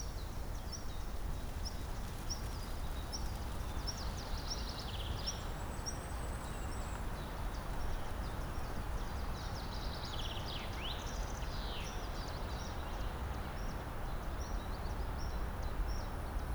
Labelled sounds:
Tree Pipit (Anthus trivialis)